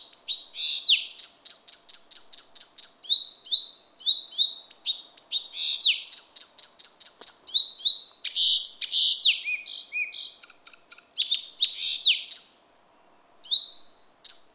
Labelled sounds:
Blyth's Reed Warbler (Acrocephalus dumetorum)